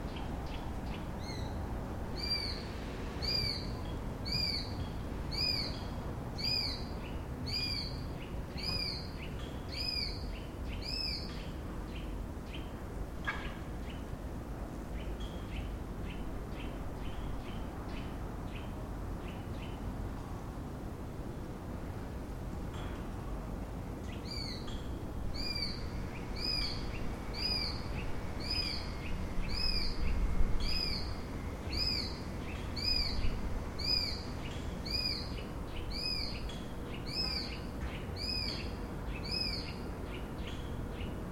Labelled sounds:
Eurasian Sparrowhawk (Accipiter nisus)
- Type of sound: begging call
- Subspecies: nisus
- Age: juvenile
- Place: Budapest, Budapest, Budapest, Hungary
- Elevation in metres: 110
- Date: 2017-08-02 12:49
- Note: No modification. The bird was not seen, it was calling from an urban, riverside park